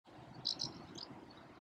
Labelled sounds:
Common House Martin (Delichon urbicum)
- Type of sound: song
- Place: Locarno, Locarno, Ticino, Switzerland
- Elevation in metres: 200
- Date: 2017-06-06 12:00